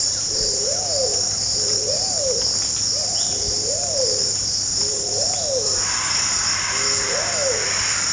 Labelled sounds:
Pale-vented Pigeon (Patagioenas cayennensis)
- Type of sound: call
- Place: Cocha Cashu Biological Station, Manu National Park, Peru
- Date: 2001-09-21
- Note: Certainty: 90%. series of post-playback calls. Habitat: Evergreen lowland forest, Flood plain forest. Ref: CC9A160